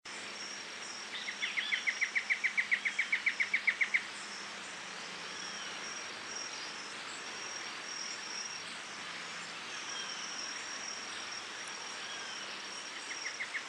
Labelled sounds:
Black-hooded Antwren (Formicivora erythronotos)
- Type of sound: call, song
- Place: Rio Florestão, Angra dos Reis, Rio de Janeiro, Brazil
- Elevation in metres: 5
- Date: 1997-02-20 6:50
- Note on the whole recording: DCB 156-8